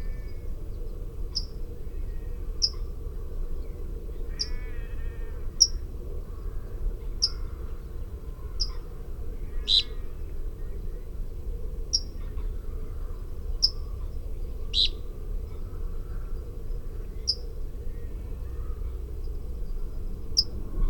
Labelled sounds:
Corn Bunting (Emberiza calandra)
- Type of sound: call